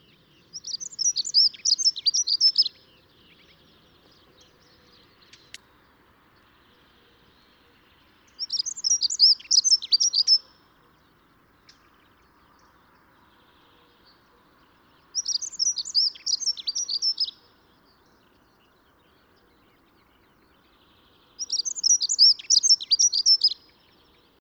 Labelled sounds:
Dunnock (Prunella modularis)
- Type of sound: song